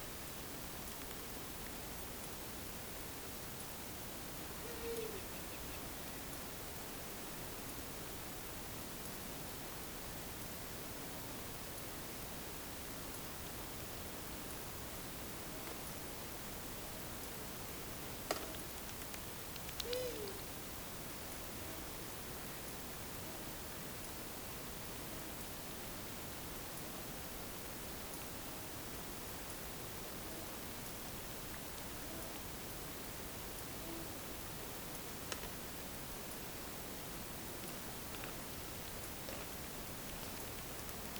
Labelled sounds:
Long-eared Owl (Asio otus)
- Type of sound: song